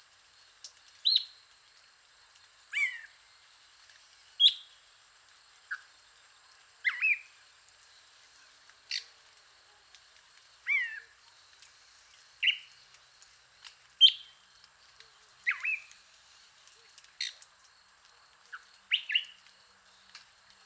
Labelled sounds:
Blue Mockingbird (Melanotis caerulescens)
- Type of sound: imitation, song
- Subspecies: caerulescens
- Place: Oaxaca, San Augustin Etla, terreno de Golf, Mexico
- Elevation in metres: 1700
- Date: 2021-09-30 19:30